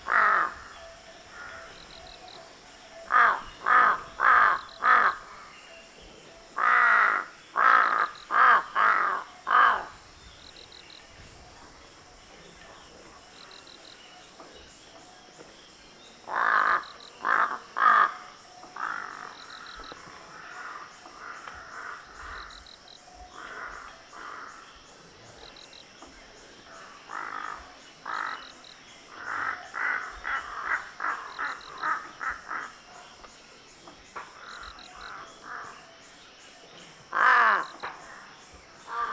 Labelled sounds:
Large-billed Crow (Corvus macrorhynchos)
- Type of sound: call